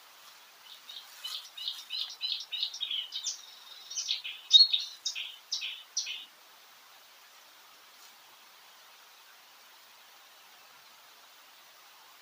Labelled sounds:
Marsh Warbler (Acrocephalus palustris)
- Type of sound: song
- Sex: male
- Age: adult
- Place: Ostholstein (near Stockelsdorf), Schleswig-Holstein, Germany
- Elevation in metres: 40
- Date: 2023-05-30 23:06
- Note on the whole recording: I first thought, it´s marsh warbler, like they singing now at many places here, but I became doubtful, because typical passages are missing and the breaks in-between where to long. Habitat: close to the way in a boundary hedge with also higher trees close to agricultural fields. Weather: no wind, about + 10 °C, clear It was 23:06, so it must be a warbler also singing at night. Here also the melodious warbler was suggested. But singing at night? I couldn't find a recording of the melodious warbler singing at night